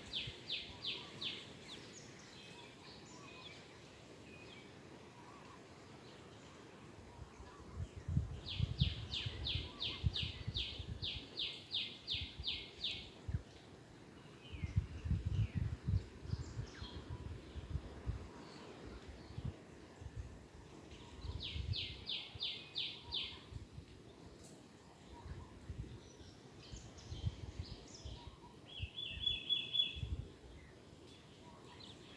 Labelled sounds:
Broad-billed Flycatcher (Myiagra ruficollis)